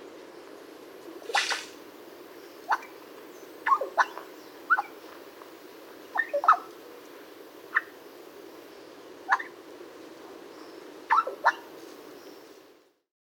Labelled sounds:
Chestnut-headed Oropendola (Psarocolius wagleri)
- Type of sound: call